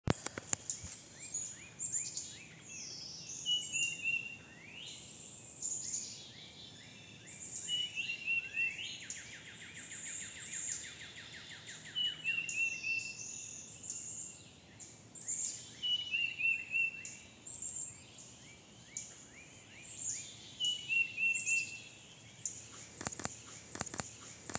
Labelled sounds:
Tufted Titmouse (Baeolophus bicolor)
- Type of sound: song
- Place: Millbury, Worcester, Massachusetts, United States
- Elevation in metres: 180
- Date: 2013-06-06 06:10
- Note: Was walking in the woods when this song caught me ears and my first impression was a Tufted Titmouse by the sound of the voice so I took out my Droid to record it as it was something I don't think I've never heard a Tufted Titmouse sing before. Also struck me as part of the song a Baltimore Oriole would sing so stumped on ID. Taken in mixed woodland habitat and home to both orioles and titmice